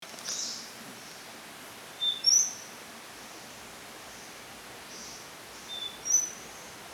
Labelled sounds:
Large-billed Leaf Warbler (Phylloscopus magnirostris)
- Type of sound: call
- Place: Vanaparvam, Kakkavayal, Kozhikode, Kerala, India
- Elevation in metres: 60
- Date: 2014-11-23 13:30